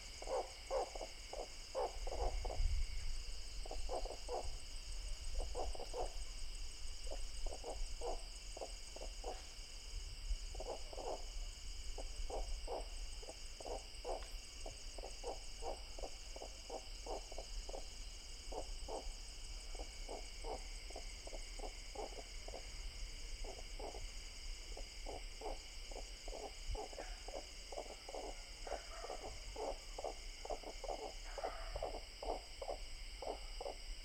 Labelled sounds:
Rote Boobook (Ninox rotiensis)
- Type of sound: song